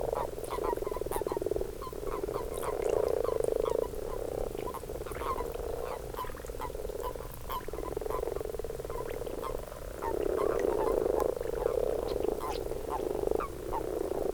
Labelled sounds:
Common Frog (Rana temporaria)
- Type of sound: advertisement call
- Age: adult
- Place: Ryedale District (near Helperthorpe), North Yorkshire, England, United Kingdom
- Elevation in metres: 80
- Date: 2023-03-19 21:09
- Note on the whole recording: Common frog and common toad calls ... from a time edited unattended extended recording ... background noise ... rain ... frogs and toads spawning in a local pond